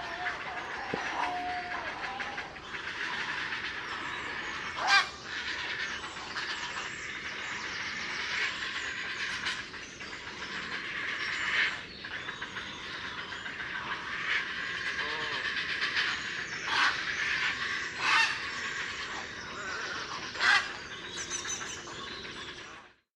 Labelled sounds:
Grey Heron (Ardea cinerea)
- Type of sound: call